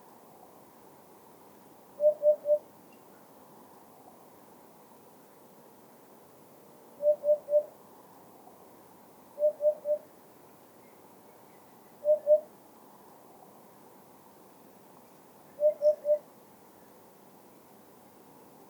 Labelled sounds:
Eurasian Hoopoe (Upupa epops)
- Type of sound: song